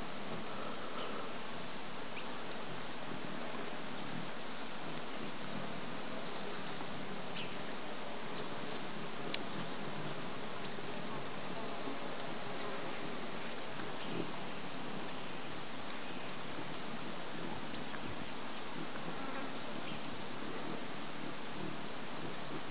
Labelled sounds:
Horned Sungem (Heliactin bilophus)
- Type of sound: song